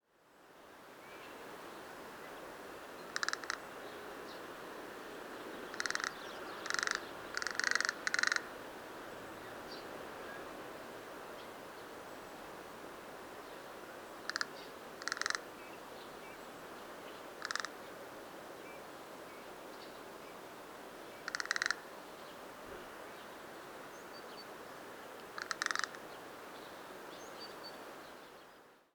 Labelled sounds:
Hooded Crow (Corvus cornix)
- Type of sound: call, odd call
- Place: Tartu, Tartu City, Tartu maakond, Estonia
- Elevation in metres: 70
- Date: 2023-02-27 09:00